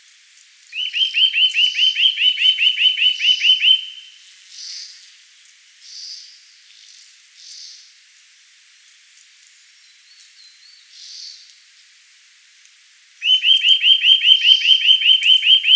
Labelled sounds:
Eurasian Nuthatch (Sitta europaea)
- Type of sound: call
- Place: Baikal Ringing Station, Tankhoy, Irkutsk, Russian Federation
- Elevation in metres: 440
- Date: 2018-05-30 15:39